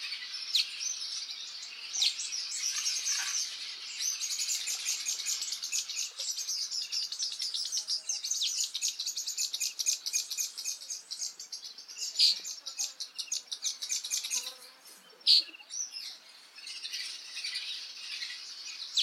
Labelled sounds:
Thick-billed Weaver (Amblyospiza albifrons)
- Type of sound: call
- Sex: male
- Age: adult
- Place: City of Matlosana (near Quest Mine), Southern DC, North West, South Africa
- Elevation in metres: 1400
- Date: 2021-12-29 17:00
- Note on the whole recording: Calling from nesting site